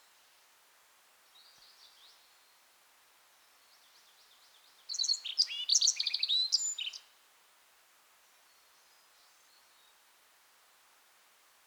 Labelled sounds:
Black-faced Bunting (Emberiza spodocephala)
- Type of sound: song